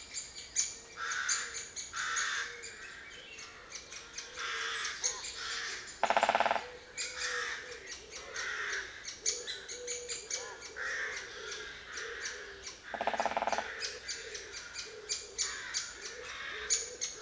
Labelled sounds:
Great Spotted Woodpecker (Dendrocopos major)